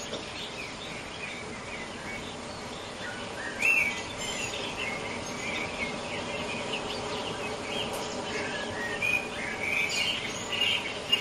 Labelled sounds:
Song Thrush (Turdus philomelos)
- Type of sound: song